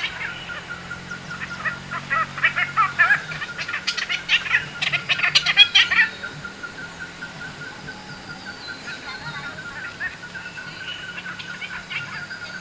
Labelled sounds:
Swamp Palm Bulbul (Thescelocichla leucopleura)